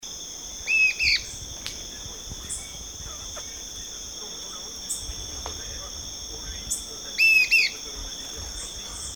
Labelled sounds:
Lesser Antillean Pewee (Contopus latirostris)
- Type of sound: song
- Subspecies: brunneicapillus
- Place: Chutes du Carbet, Guadeloupe, France
- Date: 2003-04-24